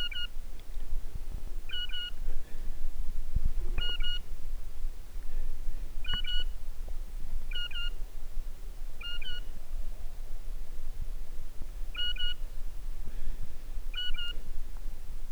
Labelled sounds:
Loggerhead Shrike (Lanius ludovicianus)
- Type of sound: call